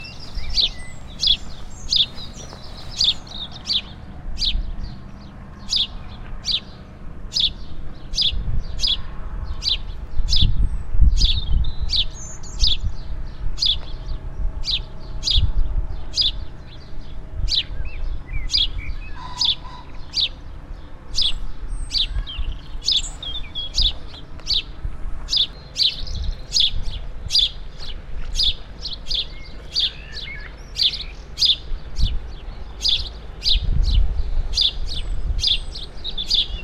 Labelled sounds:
House Sparrow (Passer domesticus)
- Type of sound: song
- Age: adult
- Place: Arrondissement d'Avranches (near Granville), Manche, Normandie, France
- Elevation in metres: 10
- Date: 2023-05-05 16:00